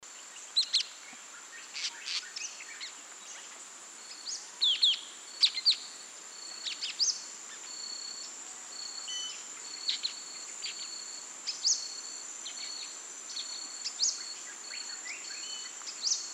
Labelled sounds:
Blue-rumped Parrot (Psittinus cyanurus)
- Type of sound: flight call
- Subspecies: pontius
- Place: North Siberut, Kepulauan Mentawai, West Sumatra, Indonesia
- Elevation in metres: 50
- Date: 2019-08-23 07:51